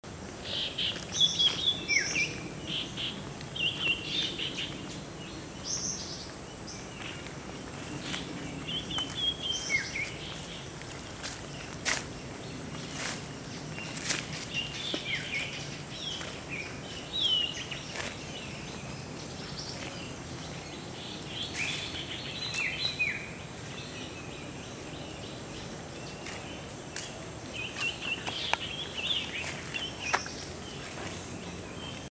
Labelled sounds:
Common Iora (Aegithina tiphia)
- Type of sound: song
- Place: Tinjomoyo, Kota Semarang, Jawa Tengah, Indonesia
- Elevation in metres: 50
- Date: 2016-04-17 09:30